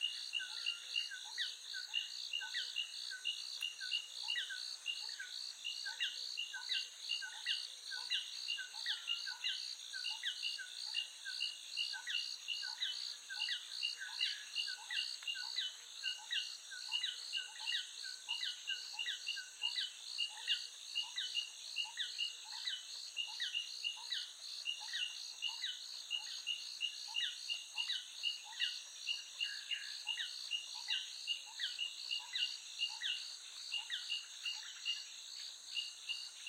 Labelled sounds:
Chestnut Wattle-eye (Platysteira castanea)
- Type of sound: song